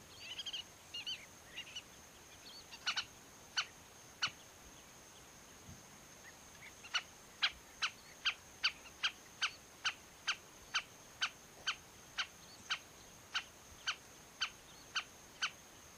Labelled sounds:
Collared Pratincole (Glareola pratincola)
- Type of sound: alarm call